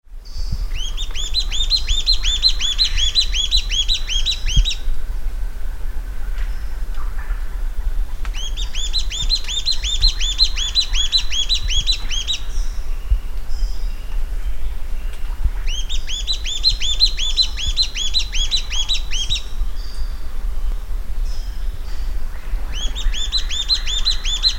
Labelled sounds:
Spot-backed Antbird (Hylophylax naevius)
- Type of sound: song
- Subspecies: theresae
- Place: ARCC, Madre de Dios, Peru
- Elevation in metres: 150
- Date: 2009-07-26 10:45